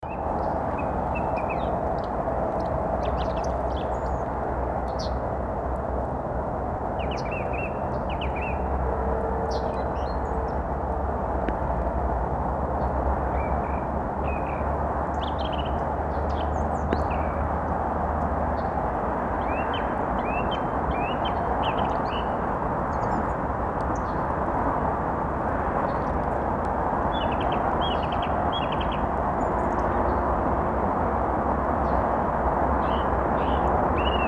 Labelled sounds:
Common Blackbird (Turdus merula)
- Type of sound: song
- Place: Rozvadiv, Mykolaivs'kyi district, Lviv Oblast, Ukraine
- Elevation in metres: 260
- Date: 2018-03-28 19:30